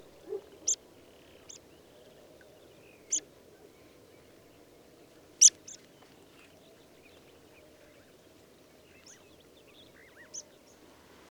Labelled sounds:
Meadow Pipit (Anthus pratensis)
- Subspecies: pratensis